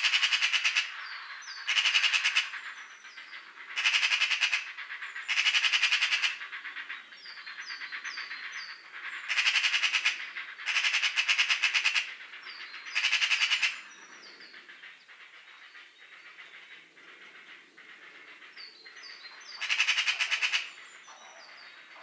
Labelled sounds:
Eurasian Magpie (Pica pica)
- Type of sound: alarm call